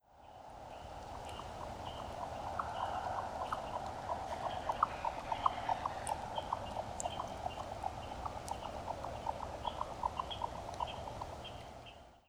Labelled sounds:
Jack Snipe (Lymnocryptes minimus)
- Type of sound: song
- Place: Skärjavan, Rönnholm, Nordmaling Municipality, Västerbottens län, Sweden
- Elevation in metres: 10
- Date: 2021-05-12 19:00